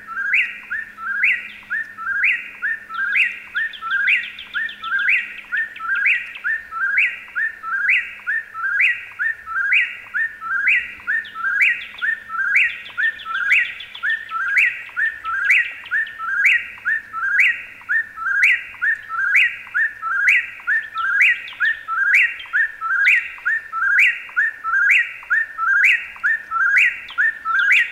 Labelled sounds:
Eastern Whip-poor-will (Antrostomus vociferus)
- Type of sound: song